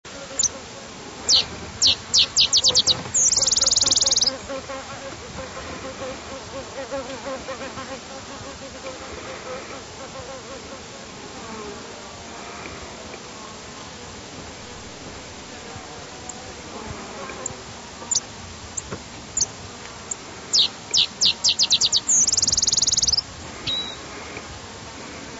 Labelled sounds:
Botteri's Sparrow (Peucaea botterii)
- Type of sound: call, song
- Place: Box Canyon Road, Continental, Arizona, United States
- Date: 2004-05-03